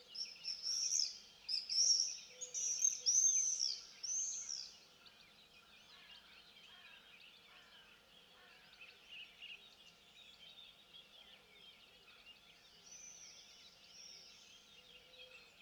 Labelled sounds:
Common Swift (Apus apus)
- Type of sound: flight call